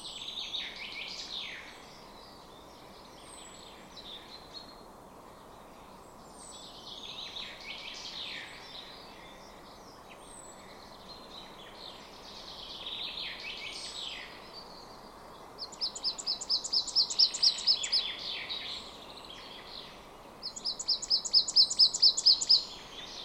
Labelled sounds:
Coal Tit (Periparus ater)
- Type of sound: song